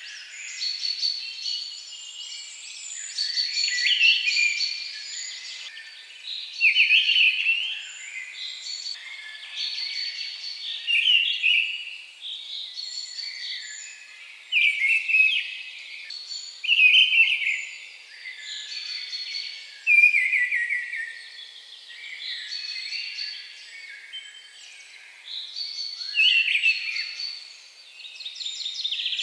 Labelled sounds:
Mistle Thrush (Turdus viscivorus)
- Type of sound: song